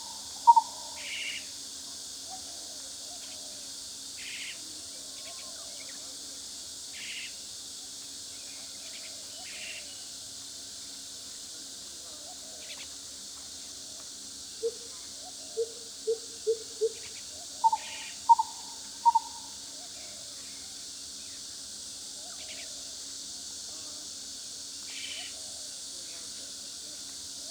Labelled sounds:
Lesser Coucal (Centropus bengalensis)
- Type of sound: song